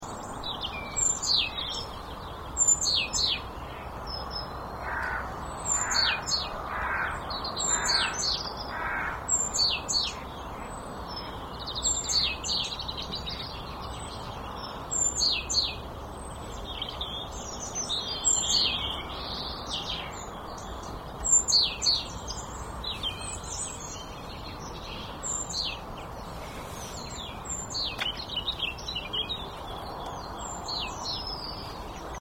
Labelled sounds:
Great Tit (Parus major)
- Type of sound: song
- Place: Ninfield, East Sussex, United Kingdom
- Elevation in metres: 180
- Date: 2012-02-10 08:50